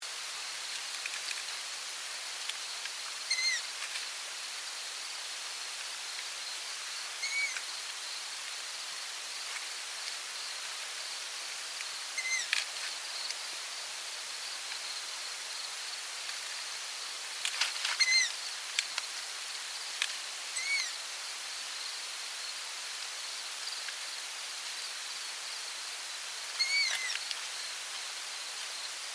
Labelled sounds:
Long-eared Owl (Asio otus)
- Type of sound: call
- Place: Nevada, Churchill County, Nevada, United States
- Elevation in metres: 1800
- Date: 2017-07-04 04:30
- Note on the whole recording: Apparent juvenile begging call from large Pinyon tree on the edge of grassy steppe, about 100ft away. Amplified and high pass filter with Audacity